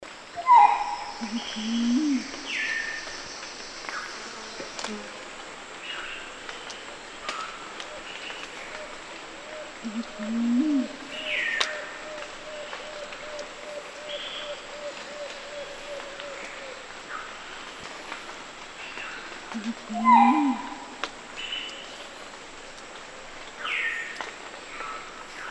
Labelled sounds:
Trumpet Manucode (Phonygammus keraudrenii)
- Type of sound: call
- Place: Kwatu Lodge (clearing location), Ketu River (Elevala River tributary), Western Province, Papua New Guinea
- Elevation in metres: 40
- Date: 2015-07-26 09:19